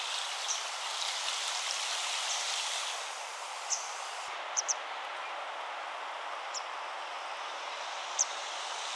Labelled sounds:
Grey Wagtail (Motacilla cinerea)
- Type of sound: flight call
- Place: Baggböle, Umeå, Västerbottens län, Sweden
- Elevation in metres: 10
- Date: 2018-08-29 06:00
- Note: Two composite tracks